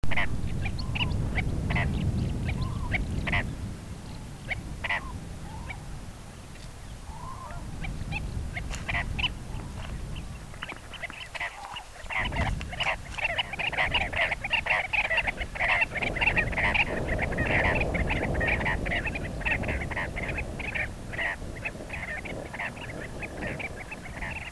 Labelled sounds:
Chestnut-bellied Sandgrouse (Pterocles exustus)
- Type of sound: flight call
- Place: Surendranagar, Gujarat, India
- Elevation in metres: 20
- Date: 2012-02-23 12:30
- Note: 11 birds flying up from dry fields